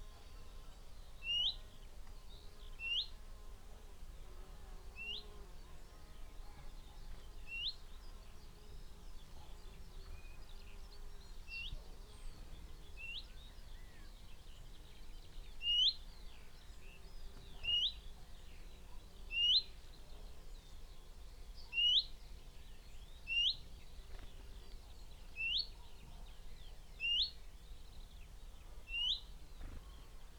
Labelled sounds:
Willow Warbler (Phylloscopus trochilus)